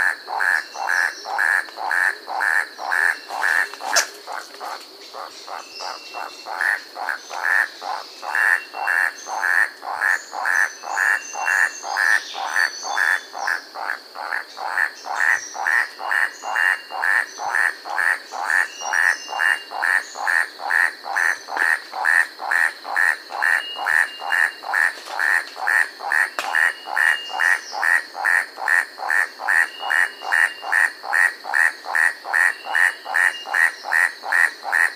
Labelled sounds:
White-striped Forest Rail (Rallicula leucospila)
- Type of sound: song